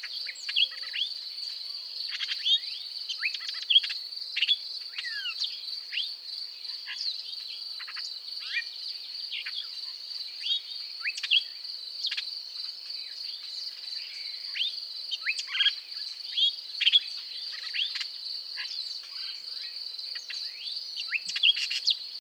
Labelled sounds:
Hooded Oriole (Icterus cucullatus)
- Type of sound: dawn song